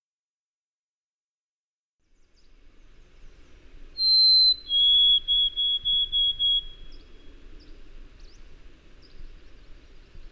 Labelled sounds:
White-throated Sparrow (Zonotrichia albicollis)
- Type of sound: song
- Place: Fort George Canyon (near Prince George), Fraser-Fort George, British Columbia, Canada
- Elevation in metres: 800
- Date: 2017-05-26 09:30
- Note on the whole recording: Recorded at the edge of a logging cut in mixed forest